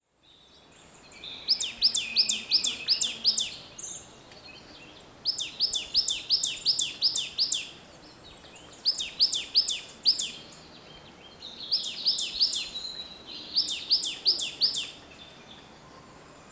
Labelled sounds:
Coal Tit (Periparus ater)
- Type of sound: song
- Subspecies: ledouci
- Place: Ain Draham, Jendouba, Tunisia
- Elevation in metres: 650
- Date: 2015-05-12 08:00